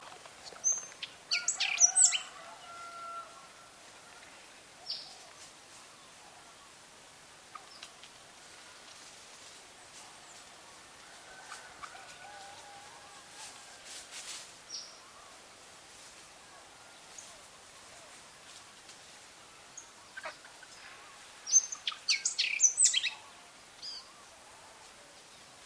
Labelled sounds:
White-bellied Bush Chat (Saxicola gutturalis)
- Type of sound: song
- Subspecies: luctuosus
- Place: Otan, Semau Island, Indonesia
- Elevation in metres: 50
- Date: 2012-08-12 07:00
- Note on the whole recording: Surprisingly distinctive song